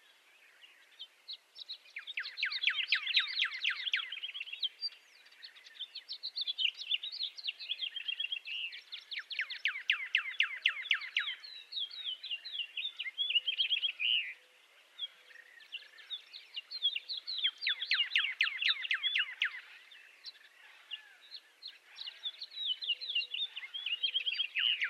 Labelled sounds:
Pyrrhuloxia (Cardinalis sinuatus)
- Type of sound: song